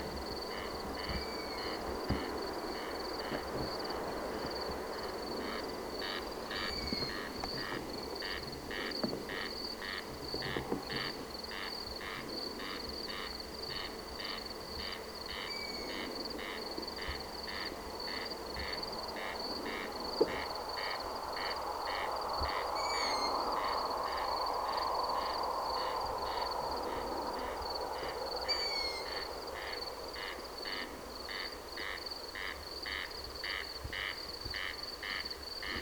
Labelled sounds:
Corn Crake (Crex crex)
- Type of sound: song
- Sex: male
- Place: Verdon Natural Regional Park (near Peyroules), Alpes-de-Haute-Provence, Provence-Alpes-Côte d'Azur, France
- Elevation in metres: 1100
- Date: 2021-06-22 23:05
- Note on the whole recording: +15 db; un mâle répond à la repasse